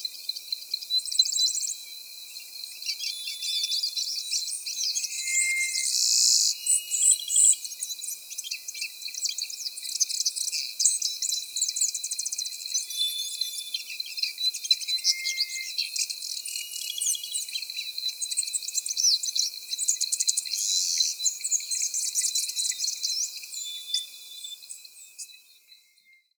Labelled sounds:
Antillean Siskin (Spinus dominicensis)
- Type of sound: song